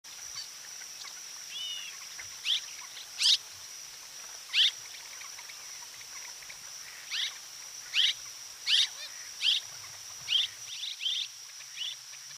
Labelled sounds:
Red-rumped Swallow (Cecropis daurica)
- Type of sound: flight call
- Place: brazo del este, sevilla, andalucía, Spain
- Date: 2016-03-29